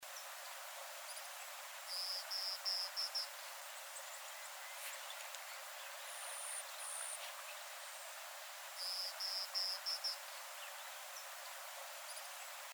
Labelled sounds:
Neotropical Palm Swift (Tachornis squamata)
- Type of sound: call
- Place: Finca San Jorge, Morelia/Caquetá, Colombia
- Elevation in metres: 240
- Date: 2021-02-27 09:00